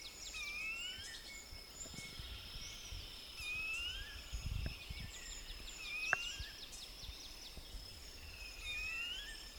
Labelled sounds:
Clay-colored Thrush (Turdus grayi)
- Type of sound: call
- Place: Costa Rica TCU Research Station, Costa Rica
- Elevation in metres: 700
- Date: 2011-03-15